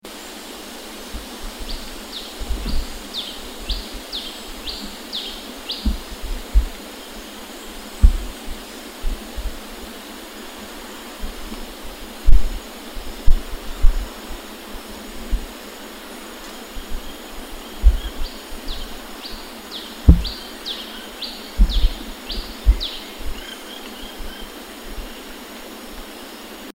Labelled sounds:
Grey Pileated Finch (Coryphospingus pileatus)
- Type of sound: song
- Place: Belmonte, Bahia, Brazil
- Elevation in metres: 20
- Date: 2011-10-21 06:30